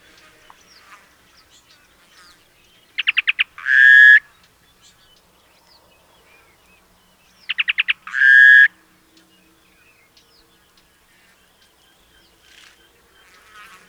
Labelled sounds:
Brubru (Nilaus afer)
- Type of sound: song